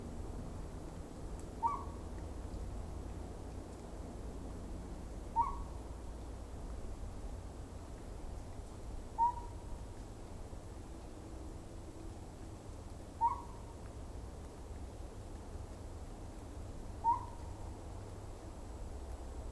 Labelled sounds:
Blue-throated Motmot (Aspatha gularis)
- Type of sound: song
- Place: km 2, Ocosingo Highway, Chiapas, Mexico
- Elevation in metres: 2420
- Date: 2010-07-19